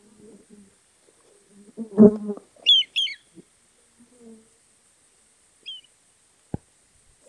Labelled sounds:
Forbes's Plover (Charadrius forbesi)
- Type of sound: call
- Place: Mole National Park, Ghana
- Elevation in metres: 150
- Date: 2021-11-02 17:30
- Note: Bird seen just before recording